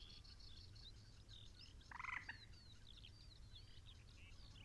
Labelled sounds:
Common Moorhen (Gallinula chloropus)
- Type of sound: call
- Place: Belmullet, Mayo, County Mayo, Ireland
- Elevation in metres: 10
- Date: 2022-06-06 00:30